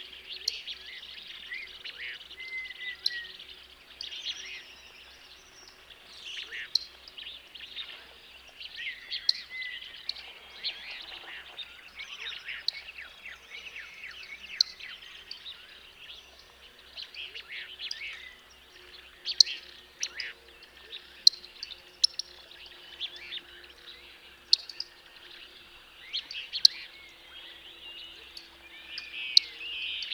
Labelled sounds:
Fork-tailed Flycatcher (Tyrannus savana)
- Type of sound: call